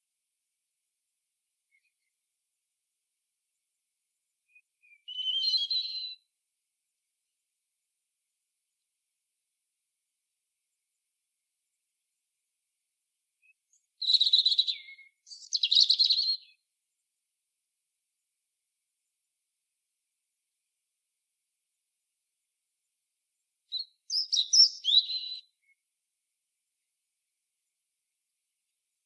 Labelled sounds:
European Robin (Erithacus rubecula)
- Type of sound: song